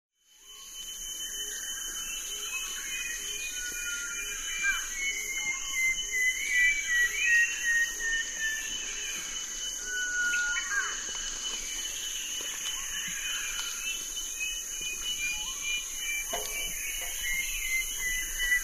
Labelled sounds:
Yellow Longbill (Macrosphenus flavicans)